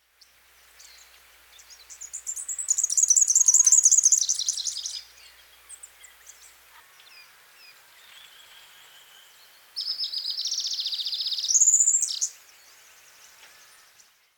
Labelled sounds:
Superb Fairywren (Malurus cyaneus)
- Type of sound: song
- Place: Blue Mountains National Park South, New South Wales, Australia
- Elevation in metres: 500
- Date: 2014-05-06 08:00